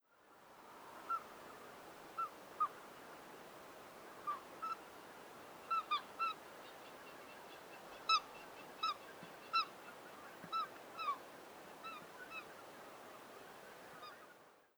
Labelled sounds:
Greater White-fronted Goose (Anser albifrons)
- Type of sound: flight call
- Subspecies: albifrons
- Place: Kukevere, Järva Parish, Järva maakond, Estonia
- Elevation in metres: 90
- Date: 2021-04-11 17:00
- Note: Faint high calls. HPF NR